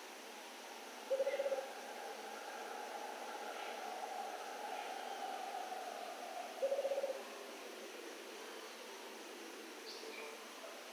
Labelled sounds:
Rufous-capped Motmot (Baryphthengus ruficapillus)
- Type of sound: song